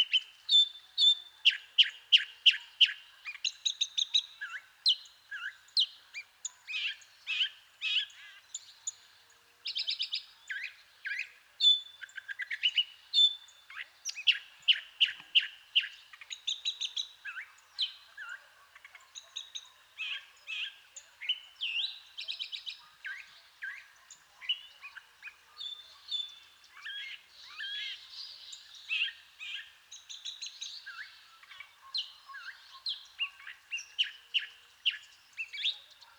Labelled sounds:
Ocellated Thrasher (Toxostoma ocellatum)
- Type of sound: song